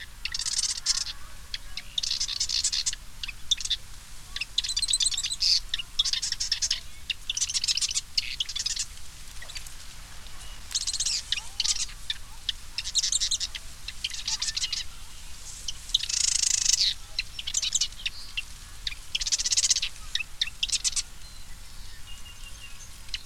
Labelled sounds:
Grass Wren (Cistothorus platensis)
- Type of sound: song